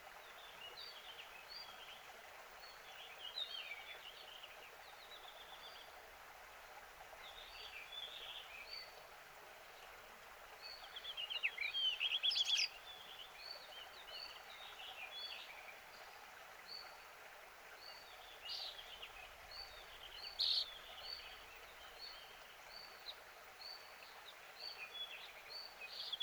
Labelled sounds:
Blue Rock Thrush (Monticola solitarius)